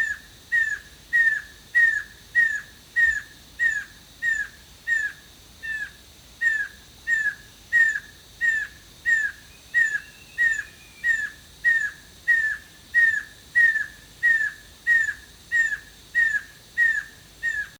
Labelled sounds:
Black-throated Wren-Babbler (Turdinus atrigularis)
- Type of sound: song